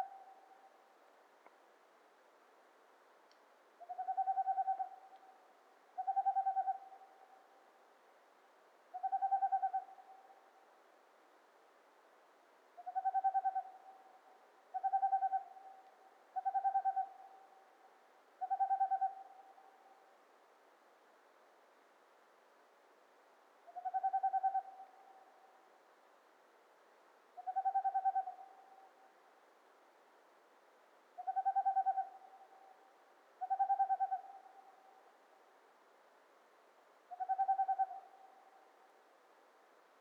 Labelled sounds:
Boreal Owl (Aegolius funereus)
- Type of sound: song